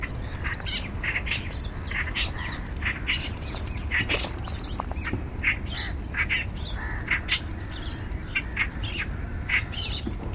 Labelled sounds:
Clamorous Reed Warbler (Acrocephalus stentoreus)
- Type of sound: song
- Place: Nalban, Kolkata, West Bengal, India
- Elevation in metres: 0
- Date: 2013-04-13 07:00